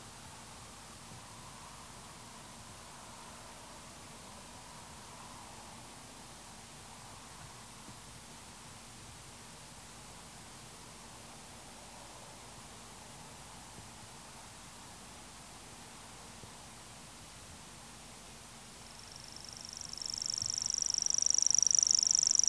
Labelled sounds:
Common Grasshopper Warbler (Locustella naevia)
- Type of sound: song